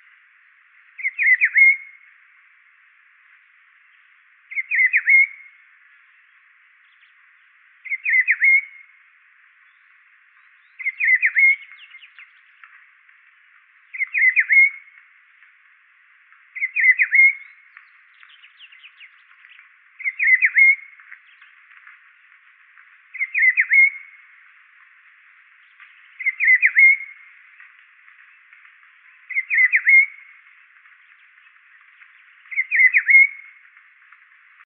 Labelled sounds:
Rufous-browed Peppershrike (Cyclarhis gujanensis)
- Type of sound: call